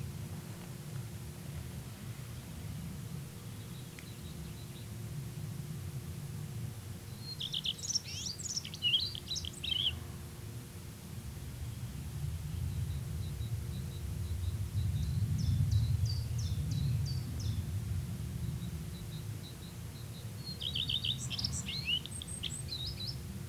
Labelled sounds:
Common Redstart (Phoenicurus phoenicurus)
- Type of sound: song